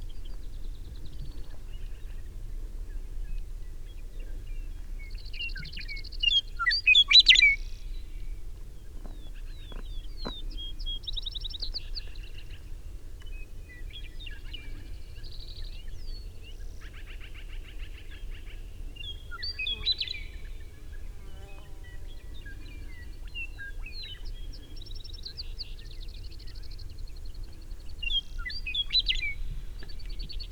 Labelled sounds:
Western Meadowlark (Sturnella neglecta)